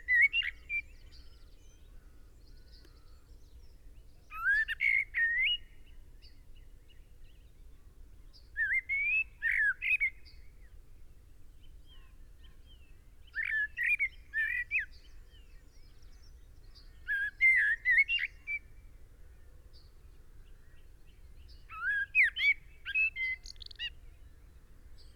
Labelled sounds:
Common Blackbird (Turdus merula)
- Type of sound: song